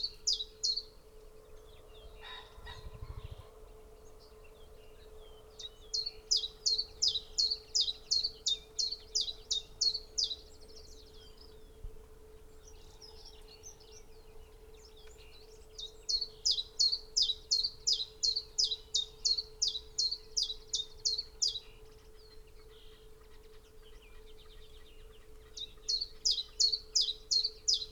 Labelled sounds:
Common Chiffchaff (Phylloscopus collybita)
- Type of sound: song